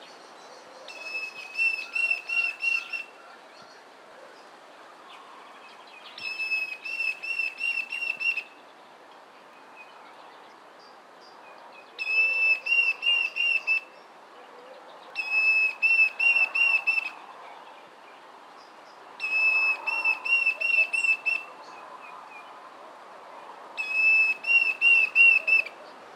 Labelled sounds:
Diederik Cuckoo (Chrysococcyx caprius)
- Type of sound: song
- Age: adult
- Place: Makana Local Municipality (near Grahamstown), Western District, Eastern Cape, South Africa
- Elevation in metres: 600
- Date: 2020-04-04 07:00
- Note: Bird heard calling from a large tree in the early morning in autumn in a suburban garden